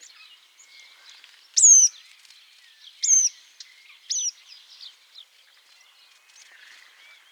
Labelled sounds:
Red-throated Pipit (Anthus cervinus)
- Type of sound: flight call
- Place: Ersa, Haute-Corse, Corsica, France
- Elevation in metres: 0
- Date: 2019-04-15 07:00